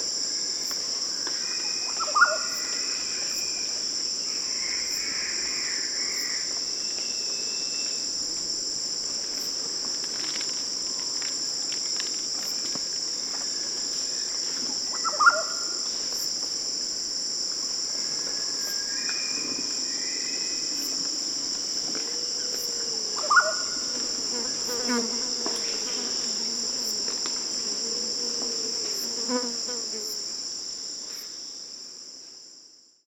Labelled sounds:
Dusky-brown Oriole (Oriolus phaeochromus)
- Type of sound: song